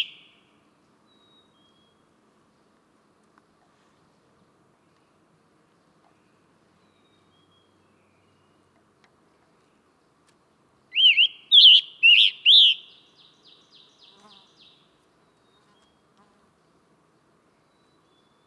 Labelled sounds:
Scarlet Tanager (Piranga olivacea)
- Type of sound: song